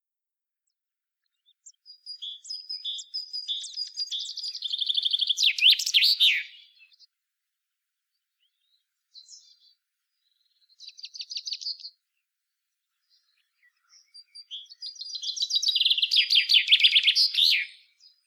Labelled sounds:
Common Chaffinch (Fringilla coelebs)
- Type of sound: song
- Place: Andilly, Meurthe-et-Moselle, Lorraine, France
- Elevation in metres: 220
- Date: 2015-04-11 12:59